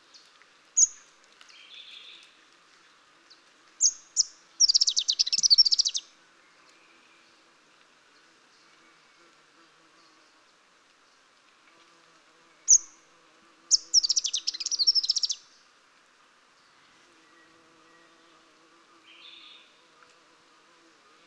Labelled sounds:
Western Miombo Sunbird (Cinnyris gertrudis)